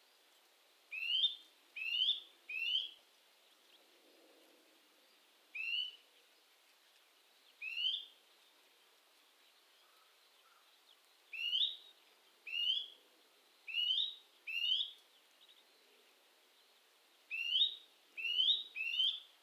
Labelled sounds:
Eurasian Nuthatch (Sitta europaea)